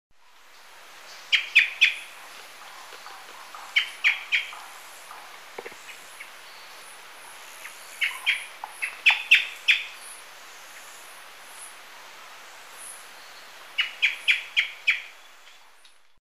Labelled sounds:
Glossy-black Thrush (Turdus serranus)
- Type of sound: call
- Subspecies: fuscobrunneus
- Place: Pichincha: Tandayapa ridge 3 km SSW Tandayapa, Ecuador
- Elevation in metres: 2250
- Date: 1998-05-24